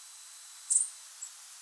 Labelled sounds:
Eurasian Nuthatch (Sitta europaea)
- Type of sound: call, flight call
- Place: Hov, Uppsala, Uppsala län, Sweden
- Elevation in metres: 30
- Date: 2021-09-19 08:02